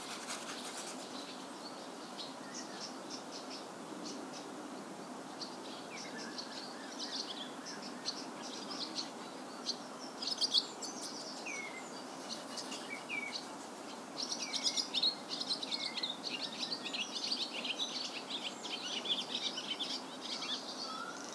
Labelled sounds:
Barn Swallow (Hirundo rustica)